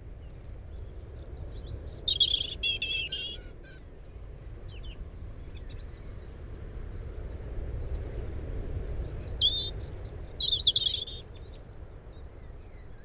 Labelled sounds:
European Robin (Erithacus rubecula)
- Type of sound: song